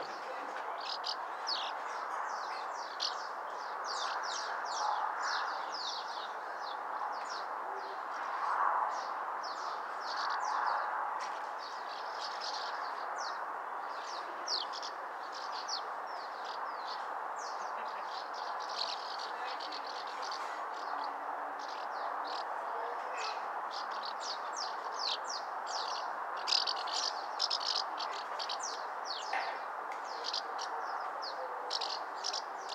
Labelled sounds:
Common House Martin (Delichon urbicum)
- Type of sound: flight call